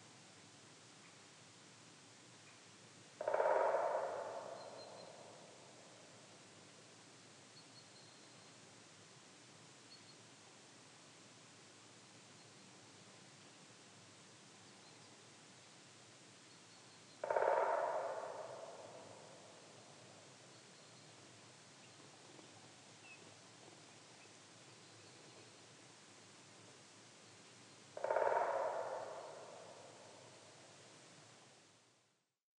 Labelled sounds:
Great Spotted Woodpecker (Dendrocopos major)
- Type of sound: drumming